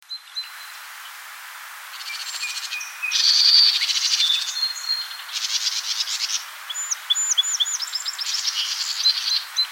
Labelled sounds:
House Wren (Troglodytes aedon)
- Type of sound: call
- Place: Smith Bybee Wetlands, North Portland, Multnomah County, Oregon, United States
- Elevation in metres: 0
- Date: 2020-07-22 11:44